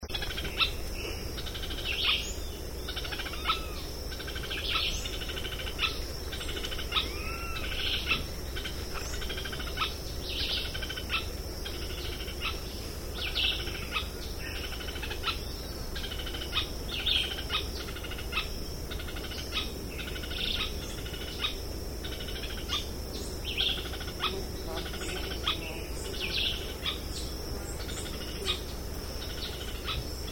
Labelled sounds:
Rufous-capped Spinetail (Synallaxis ruficapilla)
- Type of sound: call, song
- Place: n of Garuva, Sta Catarina, Brazil
- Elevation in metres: 150
- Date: 1998-12-12 08:16